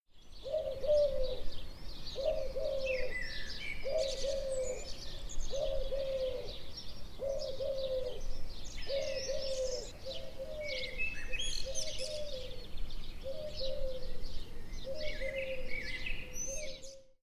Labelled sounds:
Eurasian Collared Dove (Streptopelia decaocto)
- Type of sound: song
- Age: adult
- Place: United Kingdom
- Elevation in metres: 30
- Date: 2014-05-07 07:00
- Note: An example of Collared Dove's two-noted calls. Although the species is cited as delivering only three syllables (commemorated by 'deca-octo-o' in its scientific name) callers frequently drop the third syllable and indulge in long series of two-noted calls. In this sequence, just one triple-noted call is given [0:10]. The note-noted call is often misidentified by novice birdwatchers as Cuckoo